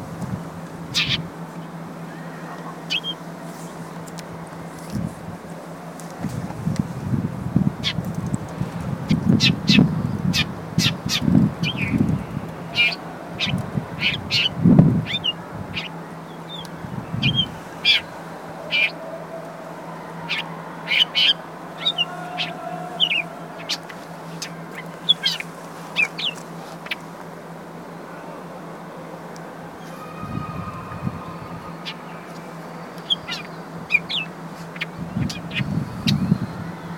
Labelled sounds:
Blackstart (Oenanthe melanura)
- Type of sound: song
- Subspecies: melanura
- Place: Har Hanegev Hatzfoni, Be'er Sheva, South District, Israel
- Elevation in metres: 550
- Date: 2018-03-24 09:00
- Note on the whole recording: Singing from a low bush